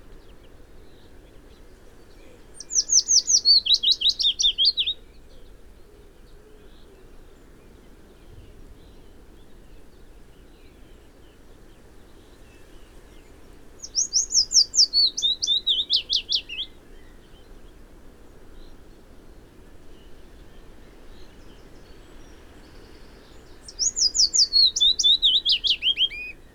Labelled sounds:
Willow Warbler (Phylloscopus trochilus)
- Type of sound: song